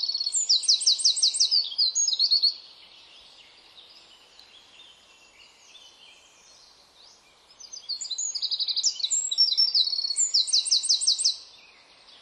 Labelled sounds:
Eurasian Wren (Troglodytes troglodytes)
- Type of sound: song